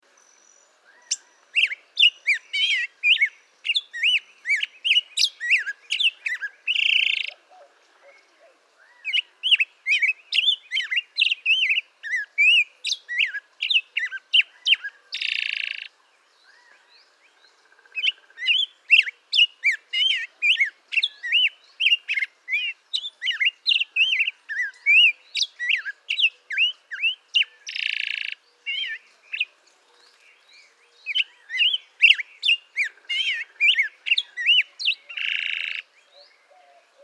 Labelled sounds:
Black-headed Grosbeak (Pheucticus melanocephalus)
- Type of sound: song
- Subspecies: melanocephalus
- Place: Portal, Arizona, United States
- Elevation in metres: 1400
- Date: 2022-04-29 05:46